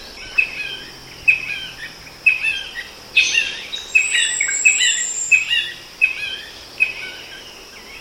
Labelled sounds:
Cinnamon-banded Kingfisher (Todiramphus australasia)
- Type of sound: call, song
- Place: Sumba - forest patch km 51, Indonesia
- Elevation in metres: 650
- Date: 2015-07-09 09:00